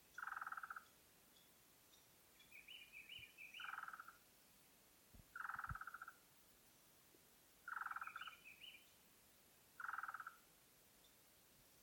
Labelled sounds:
Surucua Trogon (Trogon surrucura)
- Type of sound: call